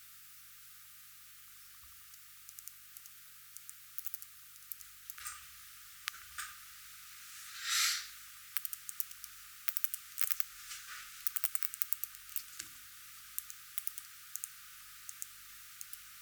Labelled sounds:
Sickle-bearing Bush-cricket (Phaneroptera falcata)
- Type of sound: calling song